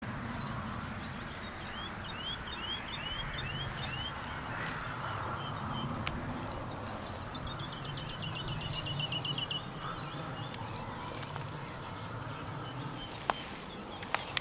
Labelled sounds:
Woodlark (Lullula arborea)
- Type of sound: song
- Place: Cagli (near Furlo), Provincia di Pesaro e Urbino, Marche, Italy
- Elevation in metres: 500
- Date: 2017-06-17 13:00
- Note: On the field I think can be Lullula arborea and also there is a Emberiza Citrinella. Excuse me for the bad sound..but it's full of cars near the place!